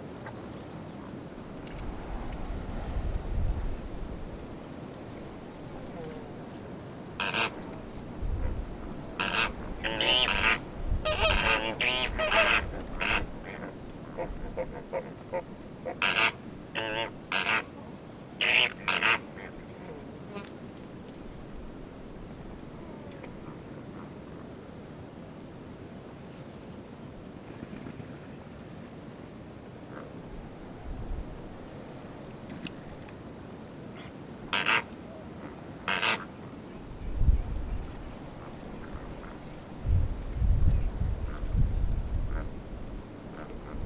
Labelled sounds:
American Flamingo (Phoenicopterus ruber)